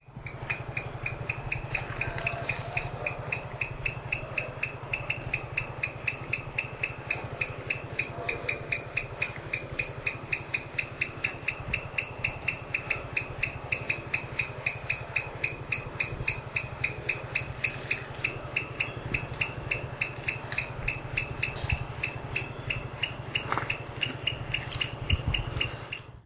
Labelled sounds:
Helmeted Pygmy Tyrant (Lophotriccus galeatus)
- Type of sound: song
- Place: Rio Grande forest reserve, Bolívar, Venezuela
- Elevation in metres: 160
- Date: 2015-02-05 00:00